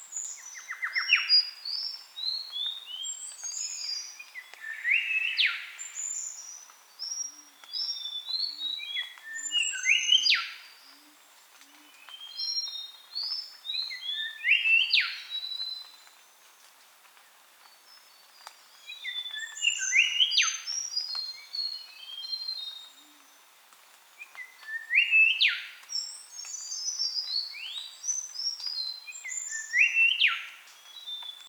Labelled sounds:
Sulphur-vented Whistler (Pachycephala sulfuriventer)
- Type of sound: song